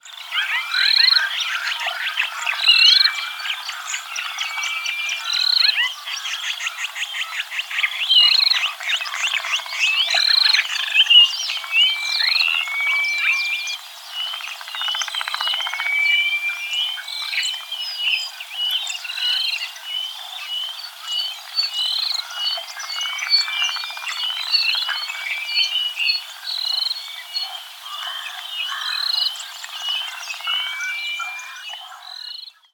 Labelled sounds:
Ant-eating Chat (Myrmecocichla formicivora)
- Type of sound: call
- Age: adult
- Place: City of Matlosana (near Klerksdorp), Southern DC, North West, South Africa
- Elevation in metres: 1400
- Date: 2021-01-05 07:00
- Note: Bird sitting on fence making variety of soft calls